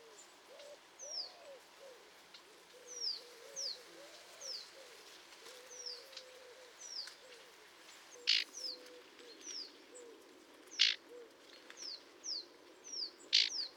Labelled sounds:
Common Reed Bunting (Emberiza schoeniclus)
- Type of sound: alarm call